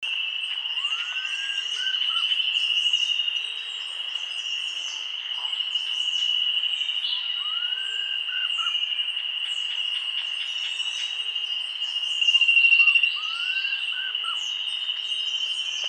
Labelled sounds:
Masked Trogon (Trogon personatus)
- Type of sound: call
- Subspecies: sanctaemartae
- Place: El Dorado lodge, Cumbre trail, Santa Marta, Magdalena, Colombia
- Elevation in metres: 2000
- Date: 2019-05-31 05:47
- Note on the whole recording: Early morning, bird inside forest, unseen